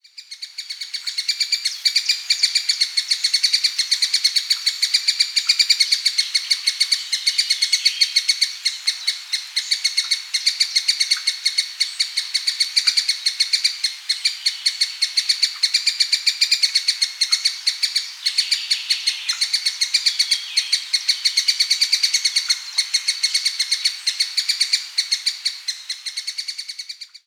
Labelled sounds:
Lesser Spotted Woodpecker (Dryobates minor)
- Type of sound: alarm call
- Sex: male
- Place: Verdalsora, Verdal, Nord-Trøndelag, Norway
- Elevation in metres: 0
- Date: 2014-06-15 10:00
- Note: Male close to nest